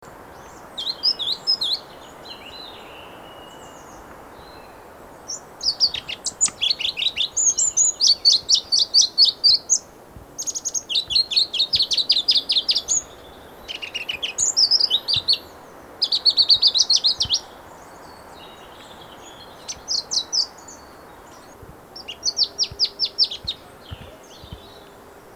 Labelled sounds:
Pallas's Leaf Warbler (Phylloscopus proregulus)
- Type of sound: song
- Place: Hilversum, Westerheide, Netherlands
- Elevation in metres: 10
- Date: 2012-04-02 15:30